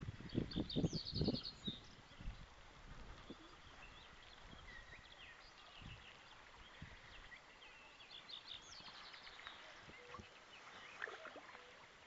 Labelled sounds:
Common Reed Bunting (Emberiza schoeniclus)
- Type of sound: song
- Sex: male
- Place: Gornomariyskiy rayon, Mari El Republic, Russian Federation
- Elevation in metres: 90
- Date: 2013-05-19 05:30